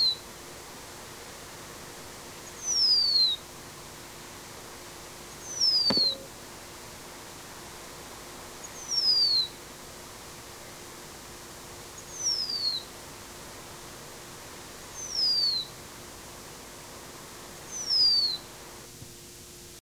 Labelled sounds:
Chestnut-bellied Mountain Tanager (Dubusia castaneoventris)
- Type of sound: song